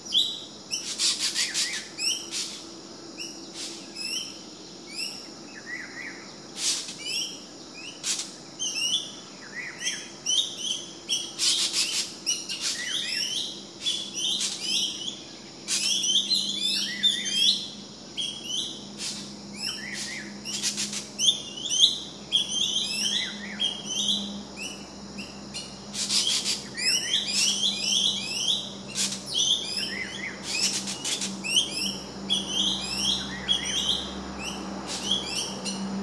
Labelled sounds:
Bronzed Drongo (Dicrurus aeneus)